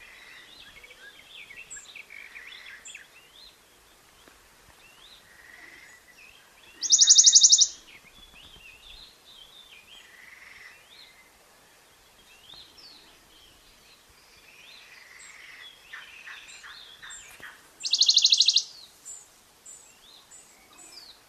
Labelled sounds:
Western Bonelli's Warbler (Phylloscopus bonelli)
- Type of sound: song